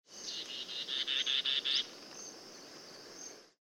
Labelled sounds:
Miombo Tit (Melaniparus griseiventris)